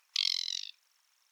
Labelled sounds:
Aquatic Warbler (Acrocephalus paludicola)
- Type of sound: call
- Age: adult
- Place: Lawki Swamp, Biebrza NP, Gm. Trzcianne, moniecki, podlaskie, Poland
- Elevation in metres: 100
- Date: 2020-05-09 21:30